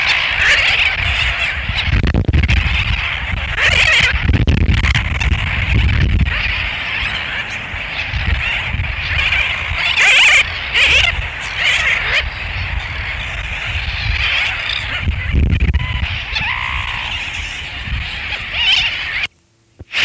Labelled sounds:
Blue Noddy (Anous ceruleus)
- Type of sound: call
- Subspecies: ceruleus
- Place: Cook Isle, Kiritimati, Kiribati
- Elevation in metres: 0
- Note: listen for loud call at 16 sec